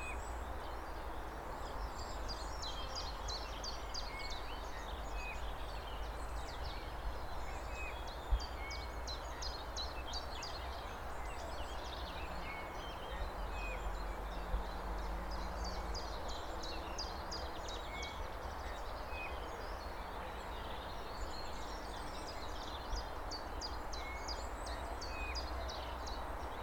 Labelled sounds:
Eurasian Bullfinch (Pyrrhula pyrrhula)
- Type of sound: song